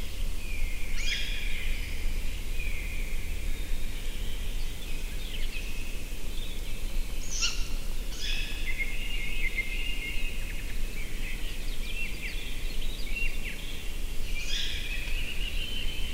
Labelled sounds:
Ural Owl (Strix uralensis)
- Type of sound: begging call